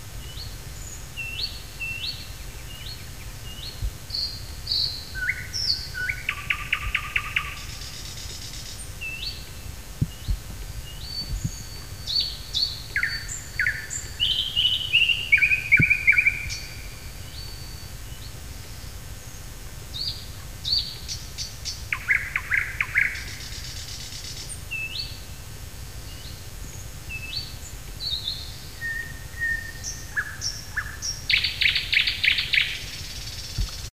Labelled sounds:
Thrush Nightingale (Luscinia luscinia)
- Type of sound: song